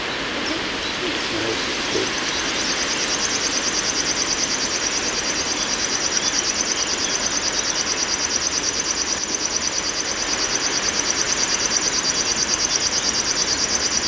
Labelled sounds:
River Warbler (Locustella fluviatilis)
- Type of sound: song
- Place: Almere, Almere, Flevoland, Netherlands
- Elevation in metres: 10
- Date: 2020-05-28 15:37
- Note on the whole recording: adjusted volume at 1:54